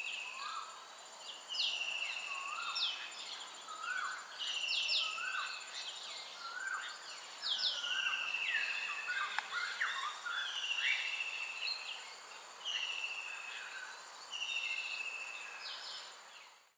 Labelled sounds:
White-throated Kingfisher (Halcyon smyrnensis)
- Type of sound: call